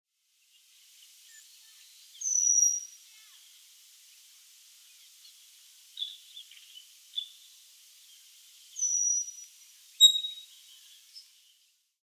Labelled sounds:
Blue Whistling Thrush (Myophonus caeruleus)
- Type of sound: call
- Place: Heilongtan Park, Lijiang, Yunnan, China
- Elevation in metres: 2400
- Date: 2021-07-10 13:30
- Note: Tascam DR-44WL 00:01, 00:10 Grey-headed Woodpecker's call